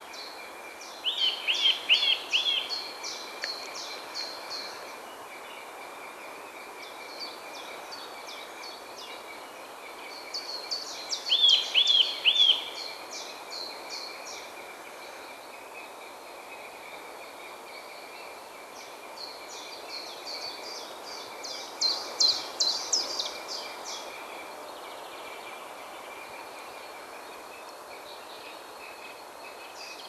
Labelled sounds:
Eurasian Nuthatch (Sitta europaea)
- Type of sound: song
- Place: Siebentischwald, Augsburg, Bavarian Swabia, Bavaria, Germany
- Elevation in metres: 500
- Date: 2014-03-25 09:30